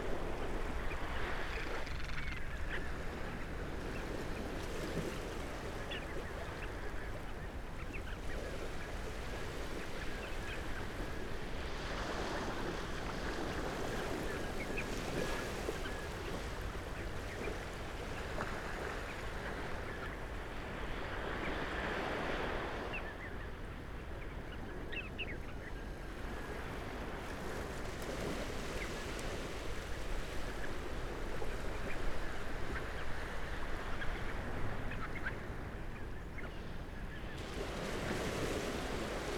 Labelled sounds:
Ruddy Turnstone (Arenaria interpres)
- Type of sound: call